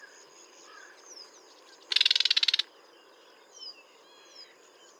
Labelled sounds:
Oriental Reed Warbler (Acrocephalus orientalis)
- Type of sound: call
- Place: Mai Po Nature Reserve, New Territories, Hong Kong, China
- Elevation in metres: 5
- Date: 2021-11-19 07:30
- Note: Reed marsh. Normalised, 8dB NR, 12dB HP 800Hz